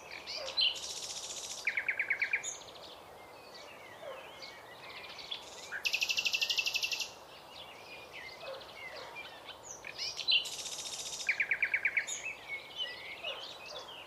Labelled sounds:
Common Nightingale (Luscinia megarhynchos)
- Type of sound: song